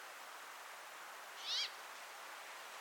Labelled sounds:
Brambling (Fringilla montifringilla)
- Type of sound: nocturnal flight call
- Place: Arrondissement de la Rochelle (near Saint-Martin-de-Ré), Charente-Maritime, Nouvelle-Aquitaine, France
- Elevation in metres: 10
- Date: 2021-11-19 06:00